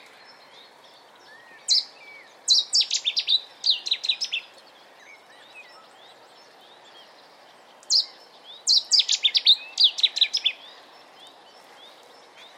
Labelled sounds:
Cetti's Warbler (Cettia cetti)
- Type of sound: song
- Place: Bernissart, Hainaut, Walloon Region, Belgium
- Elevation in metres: 20
- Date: 2014-05-05 09:30